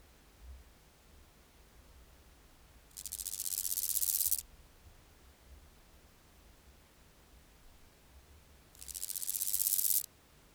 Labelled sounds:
Omocestus raymondi
- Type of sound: calling song
- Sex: male
- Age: adult
- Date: 2016-01-29 22:15
- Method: studio recording